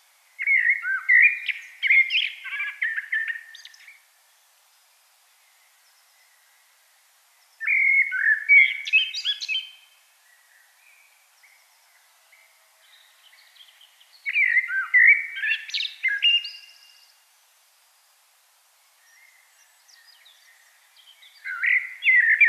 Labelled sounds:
Common Blackbird (Turdus merula)
- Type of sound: song